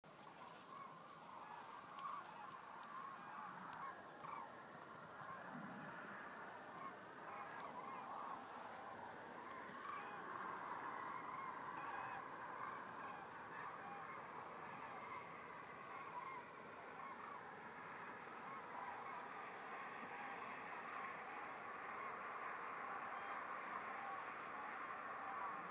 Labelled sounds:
Common Crane (Grus grus)
- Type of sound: call, flight call
- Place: Comacchio, Ferrara, Emilia-Romagna, Italy
- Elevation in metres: 0
- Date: 2017-01-04 17:30
- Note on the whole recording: Hundreds of individuals flying overhead towards the roost. Recorded at the "Argine Agosta"